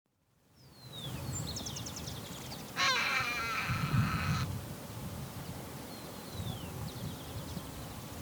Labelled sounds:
Harris's Hawk (Parabuteo unicinctus)
- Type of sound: call
- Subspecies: harrisi
- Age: adult
- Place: Puellaro (near Perucho), Distrito Metropolitano de Quito, Pichincha, Ecuador
- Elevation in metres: 1600
- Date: 2020-05-24 15:03